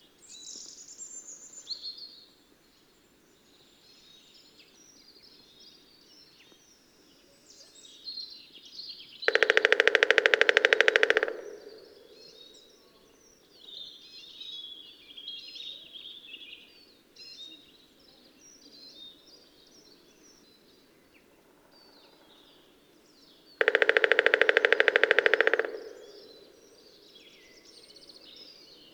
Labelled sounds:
Eurasian Three-toed Woodpecker (Picoides tridactylus)
- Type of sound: drumming